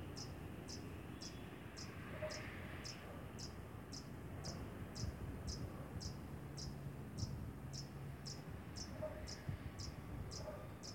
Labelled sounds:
Sparkling Violetear (Colibri coruscans)
- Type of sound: song